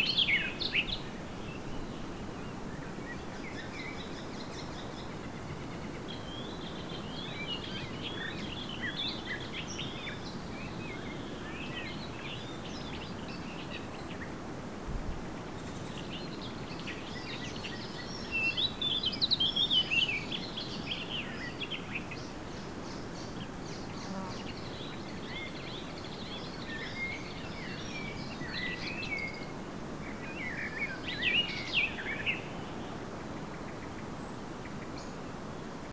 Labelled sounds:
Eurasian Blackcap (Sylvia atricapilla)
- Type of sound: song